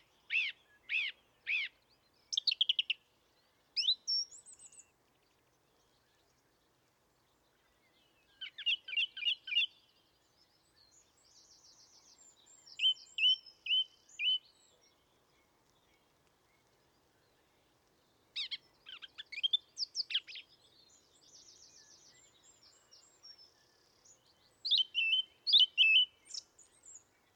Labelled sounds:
Song Thrush (Turdus philomelos)
- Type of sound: song